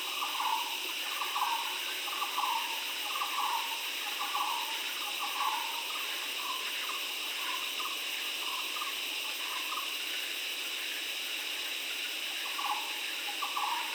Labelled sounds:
Black-browed Barbet (Psilopogon oorti)
- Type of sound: song